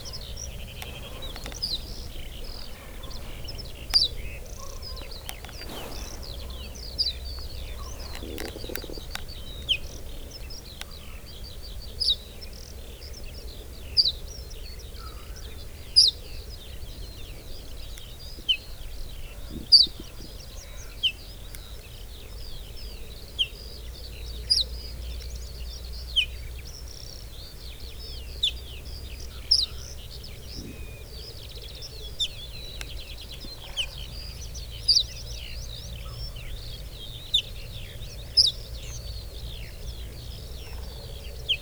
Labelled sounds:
Ortolan Bunting (Emberiza hortulana)
- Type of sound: call